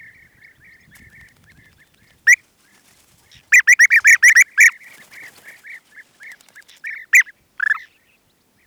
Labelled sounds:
European Bee-eater (Merops apiaster)
- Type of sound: call, flight call
- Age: adult
- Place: Jurilovca, Jurilovca, Tulcea, Romania
- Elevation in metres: 10
- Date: 2023-07-03 10:17
- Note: Sandy bank adjacent to small liman. Small breeding colony. No edit